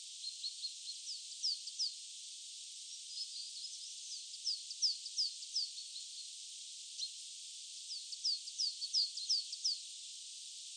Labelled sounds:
Coal Tit (Periparus ater)
- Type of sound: song